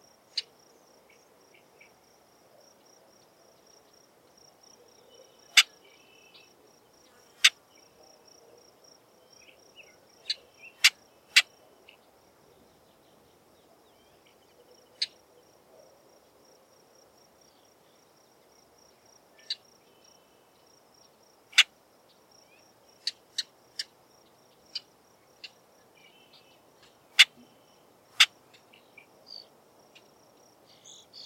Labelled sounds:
Brewer's Blackbird (Euphagus cyanocephalus)